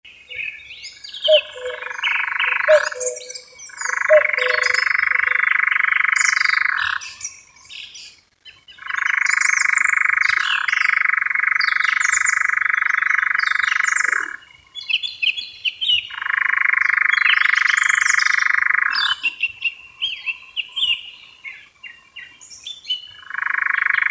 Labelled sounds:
European Nightjar (Caprimulgus europaeus)
- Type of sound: song
- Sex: male
- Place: Satu Mare, Harghita County, Romania
- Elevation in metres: 850
- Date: 2022-05-27 21:28